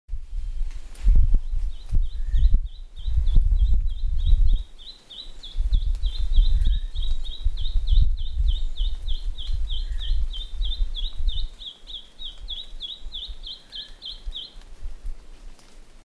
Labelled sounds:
Mountain Thrush (Turdus plebejus)
- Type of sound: song
- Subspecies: rafaelensis
- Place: RN Dipilto-Jalapa--Sendero Las Huellas del Mogoton (arriba del 1600 m), Nueva Segovia, Nicaragua
- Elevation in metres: 1900
- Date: 2016-06-18 09:00
- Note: Bird singing from ridge top cloud forest